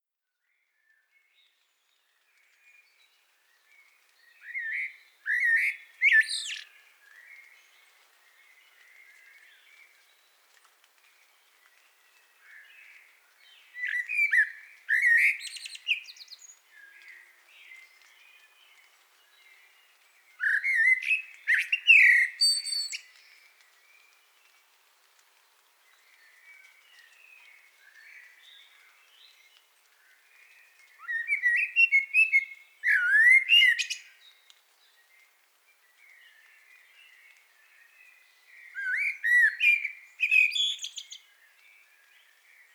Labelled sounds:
Common Blackbird (Turdus merula)
- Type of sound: dawn song
- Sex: male
- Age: adult
- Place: Essen-Werden, Ruhrgebiet, Nordrhein-Westfalen, Germany
- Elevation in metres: 100
- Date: 2018-04-01 06:01
- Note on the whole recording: 86 - MA16?